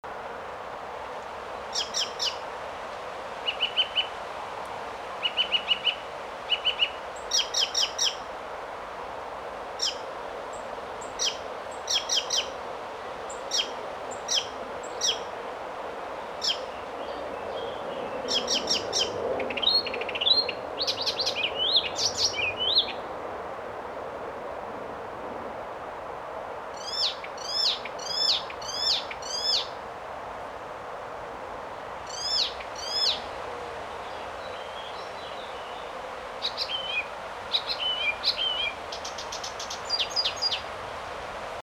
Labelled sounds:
Icterine Warbler (Hippolais icterina)
- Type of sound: song
- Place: Warszawa, Wyścigi, Poland
- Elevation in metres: 100
- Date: 2012-05-22 13:06